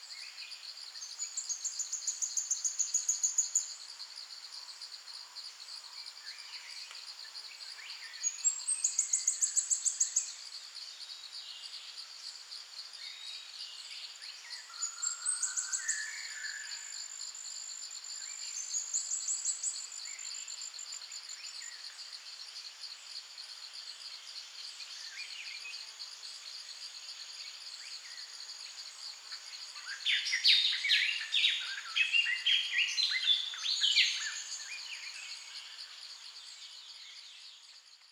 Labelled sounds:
Annam Limestone Babbler (Gypsophila annamensis)